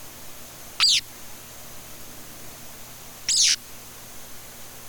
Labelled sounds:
Grey-cheeked Thrush (Catharus minimus)
- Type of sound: Nocturnal flight call
- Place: Michigan, Metro Beach Metropark, United States
- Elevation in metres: 175
- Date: 1995-09-03
- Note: Given by a bird in-hand